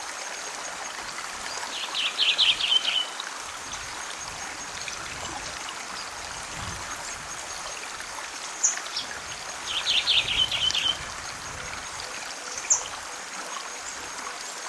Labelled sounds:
Barka Indigobird (Vidua larvaticola)
- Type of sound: call, song
- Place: Jemma Valley, Ethiopia
- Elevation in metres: 1500
- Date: 2018-11-26 11:30